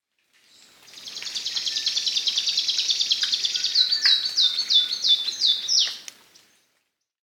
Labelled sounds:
Large Scrubwren (Sericornis nouhuysi)
- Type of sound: song
- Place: near Kumul Lodge, Enga province, Papua New Guinea
- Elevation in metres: 2400
- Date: 2012-07-24 08:30